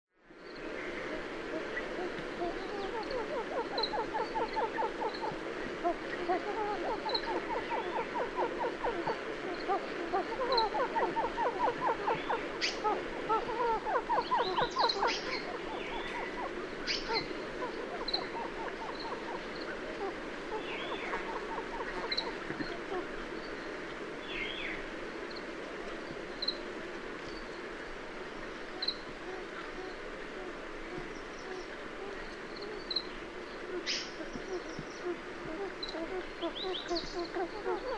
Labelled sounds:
Arabian Partridge (Alectoris melanocephala)
- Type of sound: call
- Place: Ayn Hamran, Dhofar Governorate, Oman
- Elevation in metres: 110
- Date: 2023-01-27 08:30